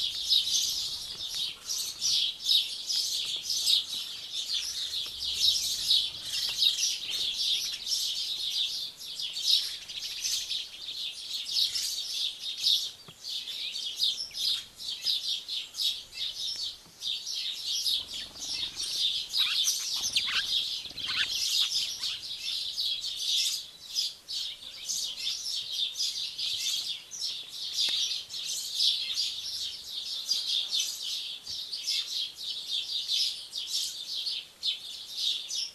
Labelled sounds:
House Sparrow (Passer domesticus)